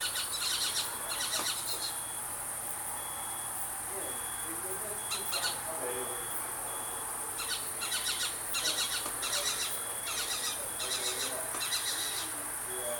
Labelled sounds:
Little Owl (Athene noctua)
- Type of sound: call
- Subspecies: indigena
- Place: Dunavăţu de Sus, Comuna Murighiol, Județul Tulcea, Romania
- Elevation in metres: 10
- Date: 2023-08-02 21:53